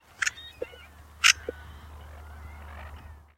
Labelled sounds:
Yellow-headed Blackbird (Xanthocephalus xanthocephalus)
- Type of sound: flight call
- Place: Logan, Cache County, Utah, United States
- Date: 2011-04-23 18:52